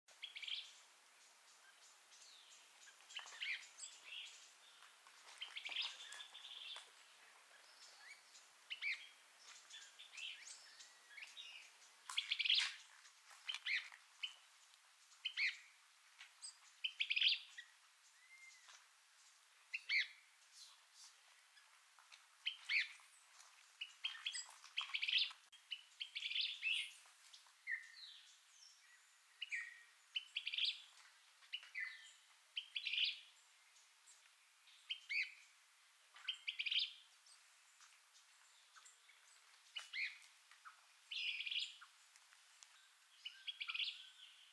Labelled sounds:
Belted Flycatcher (Xenotriccus callizonus)
- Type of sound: call, song
- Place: El Sumidero, Chiapas, Mexico
- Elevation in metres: 1000
- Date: 2015-03-21 08:25
- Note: interval altered at 0:12 and 0:26